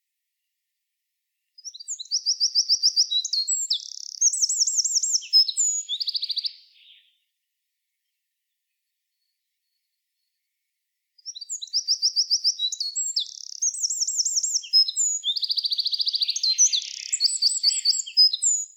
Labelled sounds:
Eurasian Wren (Troglodytes troglodytes)
- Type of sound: song